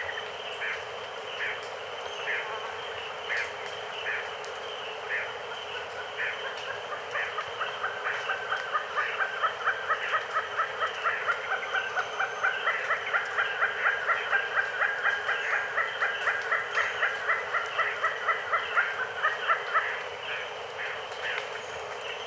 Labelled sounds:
White-collared Kite (Leptodon forbesi)
- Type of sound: song